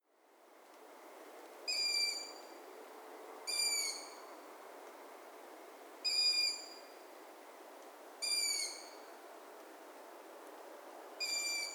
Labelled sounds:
Long-eared Owl (Asio otus)
- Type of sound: begging call
- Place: Tychy, Tychy, Śląskie, Poland
- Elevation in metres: 240
- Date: 2020-06-05 00:25